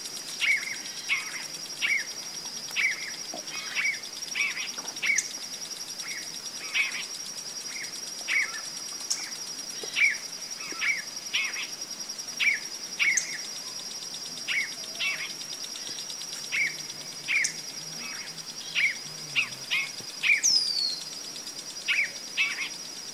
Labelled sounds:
Yellow-tailed Oriole (Icterus mesomelas)
- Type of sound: song